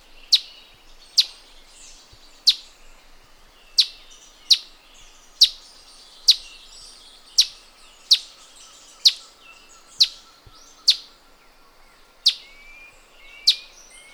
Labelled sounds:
Ruby-crowned Tanager (Tachyphonus coronatus)
- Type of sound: chamado